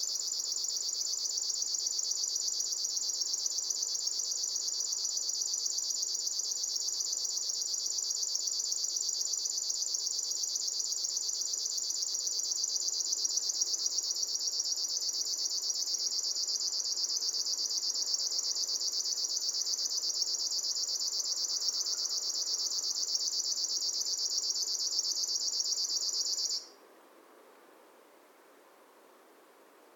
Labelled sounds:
River Warbler (Locustella fluviatilis)
- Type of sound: song